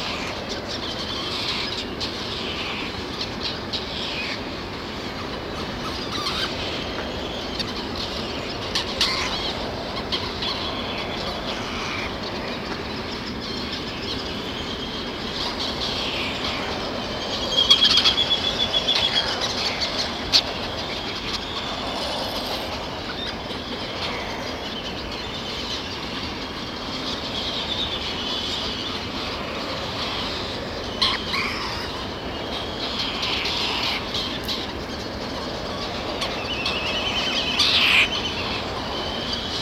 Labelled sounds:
Bonin Petrel (Pterodroma hypoleuca)